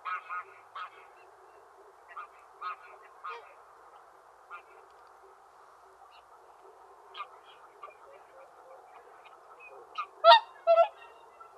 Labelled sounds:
Whooper Swan (Cygnus cygnus)
- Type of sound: call